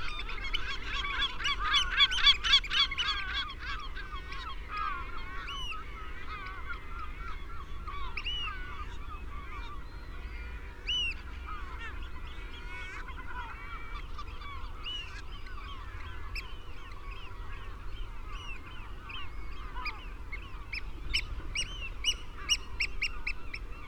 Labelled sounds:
Eurasian Oystercatcher (Haematopus ostralegus)